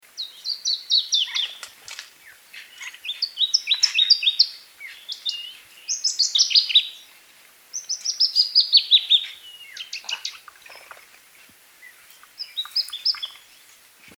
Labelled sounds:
Brown Woodland Warbler (Phylloscopus umbrovirens)
- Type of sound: song
- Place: Yabello-Konso Road, Oromia, Ethiopia
- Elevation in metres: 1900
- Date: 2015-12-13